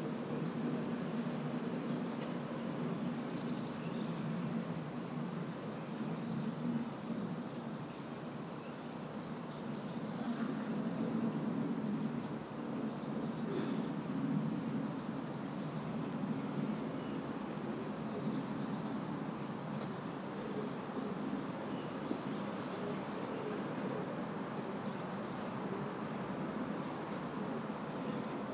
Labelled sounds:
Common Swift (Apus apus)
- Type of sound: call